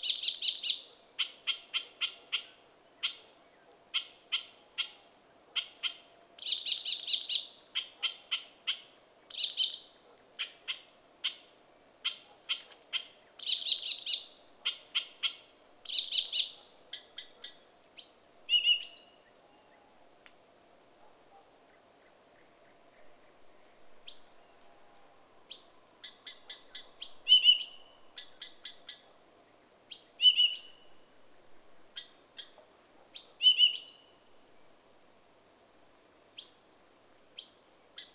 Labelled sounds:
Blyth's Reed Warbler (Acrocephalus dumetorum)